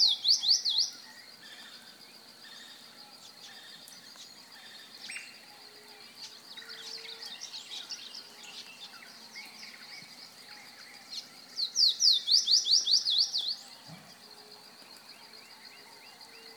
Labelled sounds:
Cinnamon-rumped Seedeater (Sporophila torqueola)
- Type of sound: song